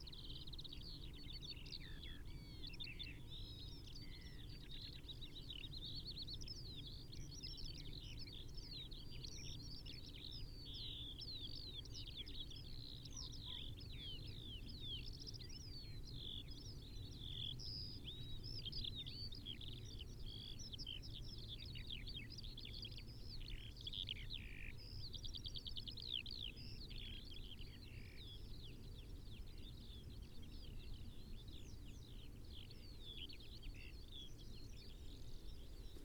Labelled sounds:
Eurasian Skylark (Alauda arvensis)
- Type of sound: song